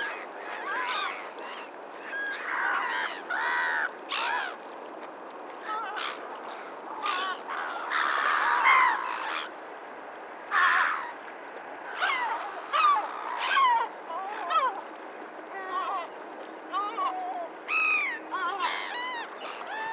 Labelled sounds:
Black-headed Gull (Chroicocephalus ridibundus)